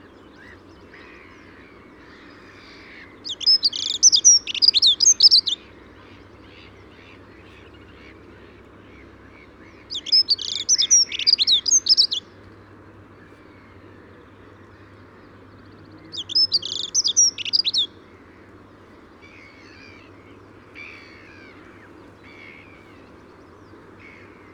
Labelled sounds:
Dunnock (Prunella modularis)
- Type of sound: call